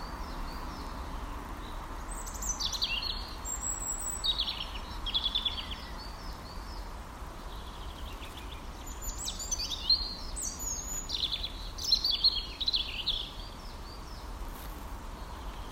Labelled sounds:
European Robin (Erithacus rubecula)
- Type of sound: song